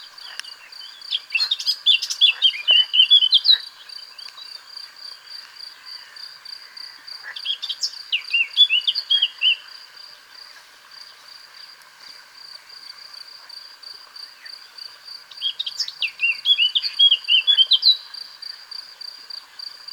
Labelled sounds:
Eurasian Blackcap (Sylvia atricapilla)
- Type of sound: song
- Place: Saint-Michel-en-Brenne, Indre, Centre-Val de Loire, France
- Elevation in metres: 100
- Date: 2019-06-18 21:00